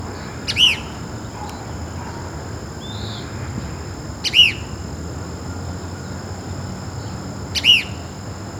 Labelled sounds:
Cassin's Kingbird (Tyrannus vociferans)
- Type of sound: call
- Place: Parque Estatal Cerro Punhuato, Mexico
- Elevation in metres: 2200
- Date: 2012-06-18 11:00